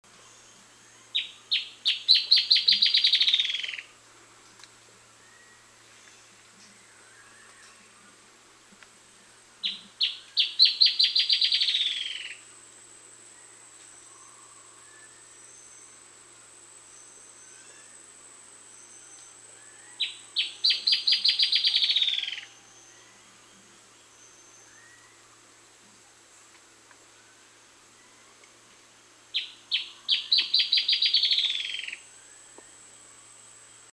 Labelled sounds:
Striated Antbird (Drymophila devillei)
- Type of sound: song
- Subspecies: subochracea
- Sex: male
- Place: Cristalino Jungle Lodge, MT, Brazil
- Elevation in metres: 260
- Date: 2003-04-06 10:05
- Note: terra firme forest with bamboo - the same bird recorded earlier in XC333440